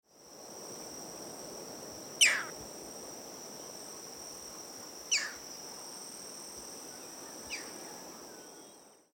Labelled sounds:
Striated Heron (Butorides striata)
- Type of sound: call
- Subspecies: striata
- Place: Mana, rice fields, French Guiana
- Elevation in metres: 2
- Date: 2008-10-18